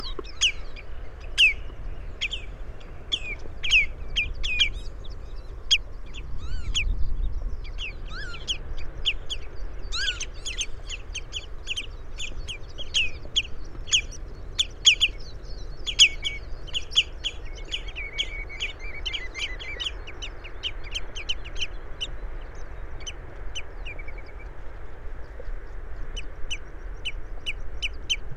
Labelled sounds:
Common Redshank (Tringa totanus)
- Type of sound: call
- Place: Tory Island, County Donegal, County Donegal, Ireland
- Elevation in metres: 10
- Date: 2021-06-05 13:00